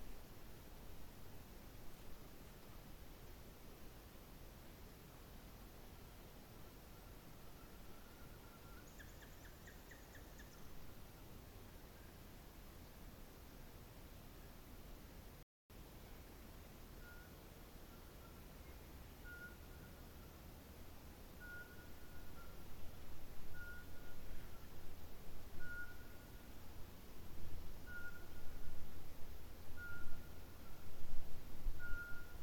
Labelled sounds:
Eurasian Pygmy Owl (Glaucidium passerinum)